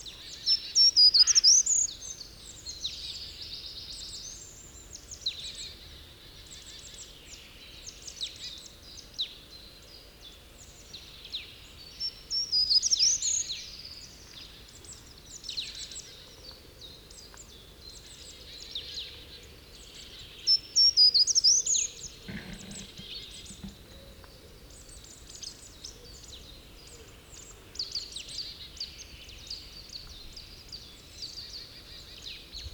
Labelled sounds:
Short-toed Treecreeper (Certhia brachydactyla)
- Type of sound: song